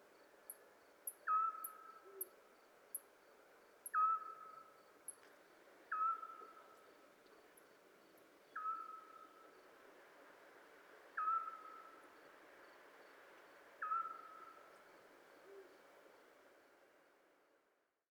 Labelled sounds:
Eurasian Scops Owl (Otus scops)
- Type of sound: song